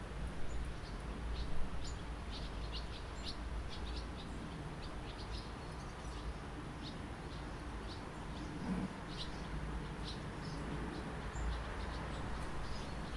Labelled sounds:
Barn Swallow (Hirundo rustica)
- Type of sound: flight call
- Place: Plévin, Côtes-d'Armor, Bretagne, France
- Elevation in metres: 190
- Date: 2019-08-16 08:30